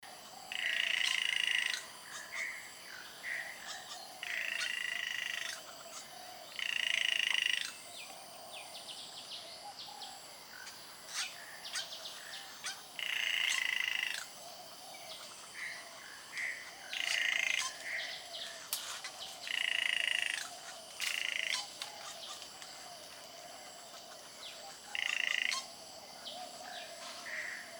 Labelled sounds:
Racket-tailed Treepie (Crypsirina temia)
- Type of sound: call
- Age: adult
- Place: Tambon Ploi Waen, Amphoe Tha Mai, Chang Wat Chanthaburi, Thailand
- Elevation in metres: 80
- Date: 2019-08-21 09:00